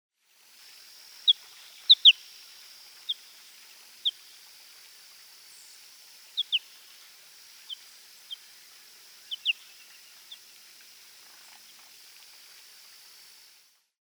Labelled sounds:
American Goldfinch (Spinus tristis)
- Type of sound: flight call
- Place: Aransas NWR, Aransas Co, Texas, United States
- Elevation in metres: 0
- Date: 2012-02-03 08:05